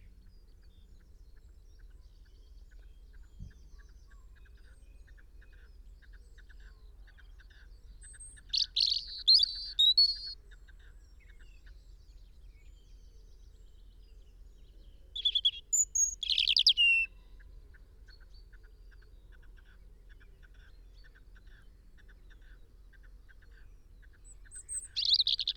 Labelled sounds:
European Robin (Erithacus rubecula)
- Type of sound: song